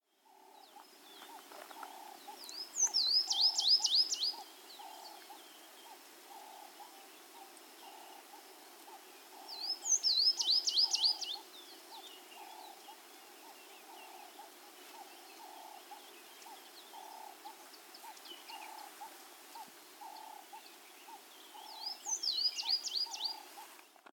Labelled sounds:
Cabanis's Bunting (Emberiza cabanisi)
- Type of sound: song
- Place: Kisenda, Kolwezi, Katanga, Congo (Democratic Republic)
- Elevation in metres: 1300
- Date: 2018-05-19 07:30
- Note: Miombo scrub habitat, Bird perched in tree about 8 m above ground